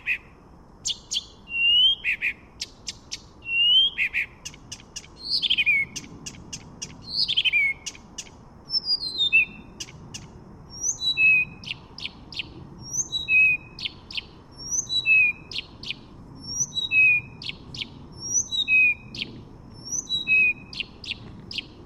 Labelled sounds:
Blyth's Reed Warbler (Acrocephalus dumetorum)
- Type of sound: song